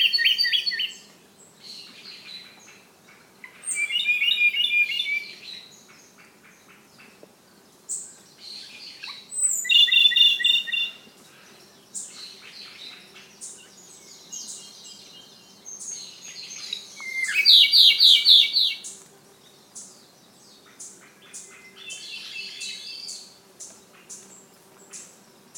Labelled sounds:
Ryukyu Robin (Larvivora komadori)
- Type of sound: song